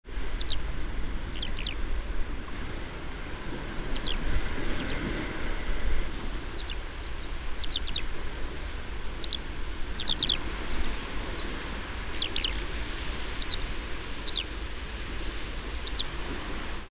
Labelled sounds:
Eurasian Skylark (Alauda arvensis)
- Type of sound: flight call
- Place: Nowy Dwór Gdański County, Pomeranian Voivodeship, Poland
- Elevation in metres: 0
- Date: 2015-09-19 11:00